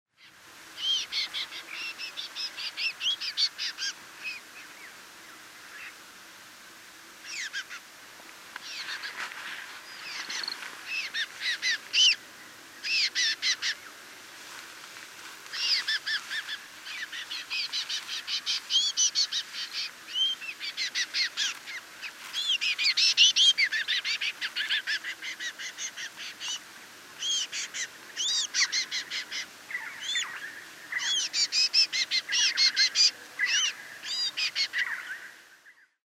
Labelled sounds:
Ground Tit (Pseudopodoces humilis)
- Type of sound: call
- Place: Alashan hills between Chaka and Dulan, Qinghai, China
- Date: 2019-07-08 17:30